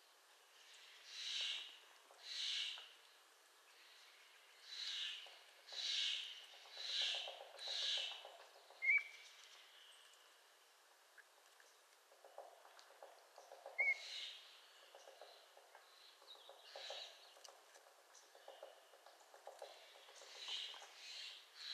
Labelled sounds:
Steller's Jay (Cyanocitta stelleri)
- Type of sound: call